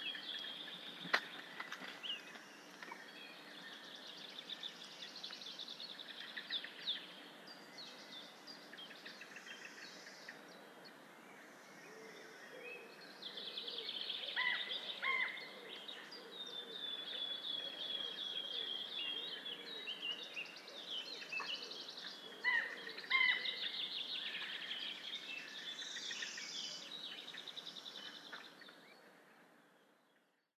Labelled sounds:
Common Buzzard (Buteo buteo)
- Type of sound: call